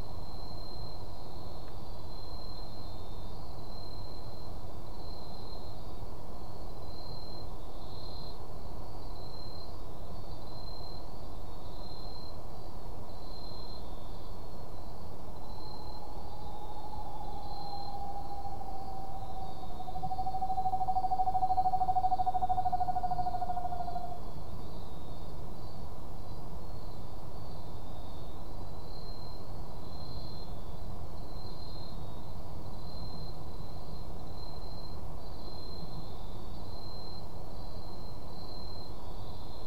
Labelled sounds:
Foothill Screech Owl (Megascops roraimae)